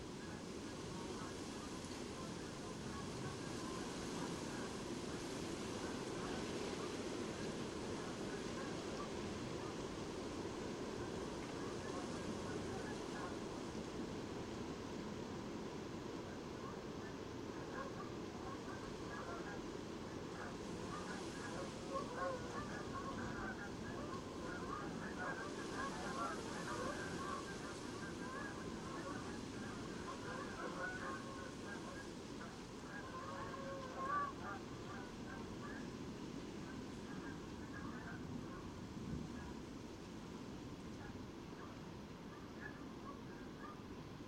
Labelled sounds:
Canada Goose (Branta canadensis)
- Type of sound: nocturnal flight call